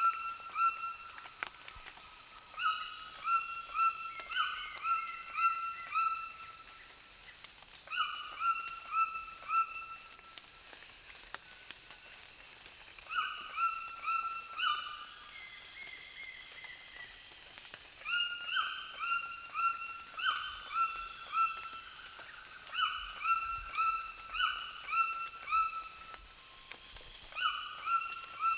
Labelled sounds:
White-throated Toucan (Ramphastos tucanus)
- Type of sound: song